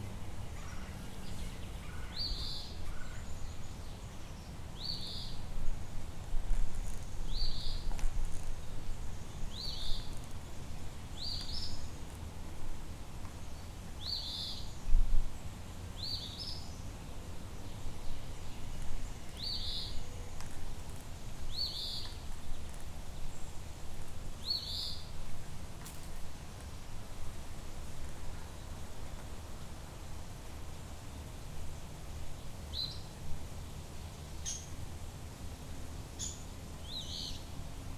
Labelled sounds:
Eastern Phoebe (Sayornis phoebe)